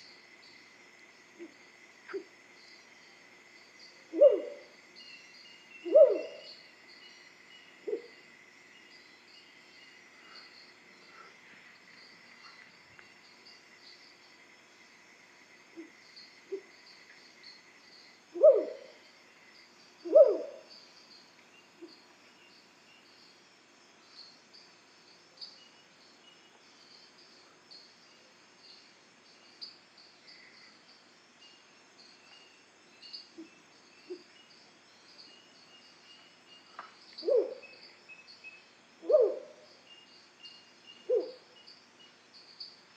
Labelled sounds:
Mottled Owl (Strix virgata)
- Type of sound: song
- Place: Tranquilo Bay, Bocas del Toro, Panama
- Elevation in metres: 10
- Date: 2022-11-28 20:30
- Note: Some Noise reduction and manually removed some clicks